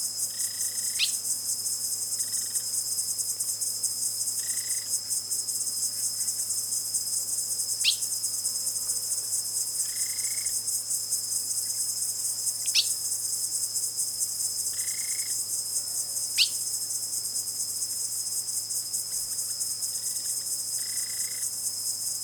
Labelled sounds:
Ultramarine Grosbeak (Cyanoloxia brissonii)
- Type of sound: call